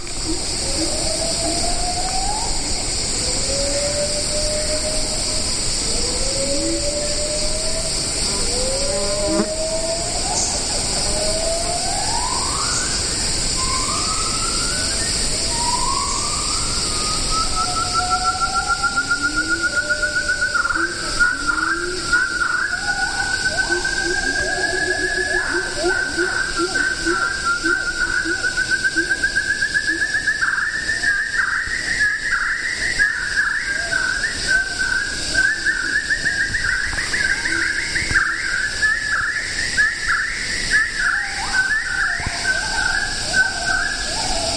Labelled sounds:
Ferruginous Partridge (Caloperdix oculeus)
- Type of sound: song
- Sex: female, male
- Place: The Gap, Selangor, Malaysia
- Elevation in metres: 900
- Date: 2012-11-04 10:08
- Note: In honor of the ambient, I included the song of the White-handed Gibbons. Partridges start only after 17 seconds